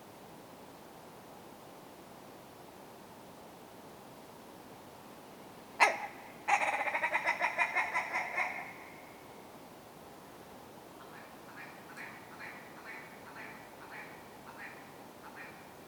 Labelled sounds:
Willow Ptarmigan (Lagopus lagopus)
- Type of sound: song